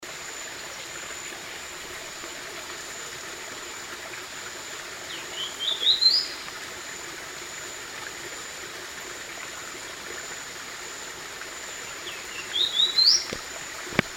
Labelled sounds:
Golden-crowned Warbler (Basileuterus culicivorus)
- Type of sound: song
- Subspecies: culicivorus
- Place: Río Santiago Nature Resort, Masica, Atlántida, Honduras
- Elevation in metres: 160
- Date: 2015-10-21 09:00